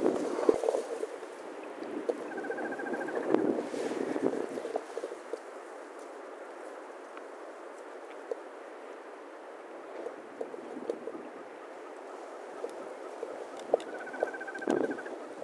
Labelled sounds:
Utcubamba Tapaculo (Scytalopus intermedius)
- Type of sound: call, song
- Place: Abra Barro Negro, Amazonas, Peru
- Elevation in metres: 3400
- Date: 2013-06-14 18:00
- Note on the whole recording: Response to playback of rolling vocalization (playback recording used made by Roger Ahlman, from same locality) by an unseen bird in treeline elfin forest. The fact that it is accompanied by an unseen S. l. intermedius giving 'typical' song suggests that this rolling vocalization may also be of that species, but this has not yet been confirmed. I have heard this voice at Cerro Huicsacunga farther north on the same slope, at similar elevations